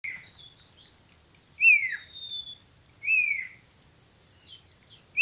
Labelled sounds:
Ocellated Tapaculo (Acropternis orthonyx)
- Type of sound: call
- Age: adult
- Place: Reserva Loros Andinos ProAves, Colombia
- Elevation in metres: 3300
- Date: 2023-03-03 06:00
- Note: observado sotobosque